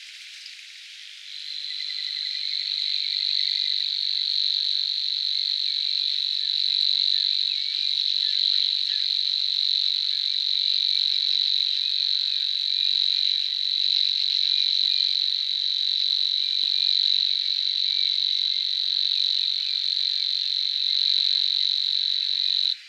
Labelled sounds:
Savi's Warbler (Locustella luscinioides)
- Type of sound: song
- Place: Aerdt, Rijnwaarden, Gelderland, Netherlands
- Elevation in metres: 10
- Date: 2017-04-24 12:29